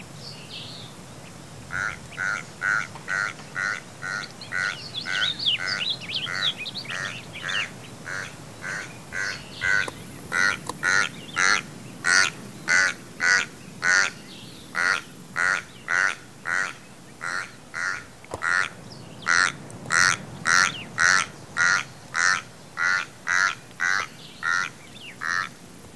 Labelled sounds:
Tamaulipas Crow (Corvus imparatus)
- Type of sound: call
- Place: Barra de Toro area, Tamaulipas, Mexico
- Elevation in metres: 0
- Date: 2000-06-09 10:00
- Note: ID certainty 100%. (Archiv. tape 105 side A track 48 seq. B)